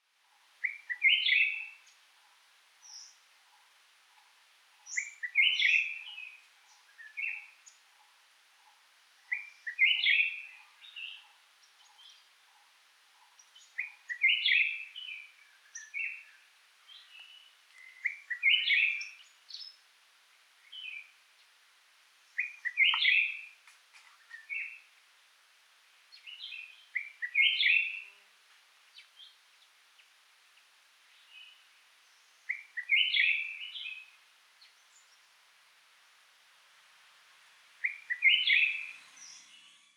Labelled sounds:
Black-crested Bulbul (Rubigula flaviventris)
- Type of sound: song
- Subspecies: aurata
- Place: Phou Phamarn Rock View Point, Phou Hin Poun NPA, Khammouane, Laos
- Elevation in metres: 480
- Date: 2022-02-28 06:30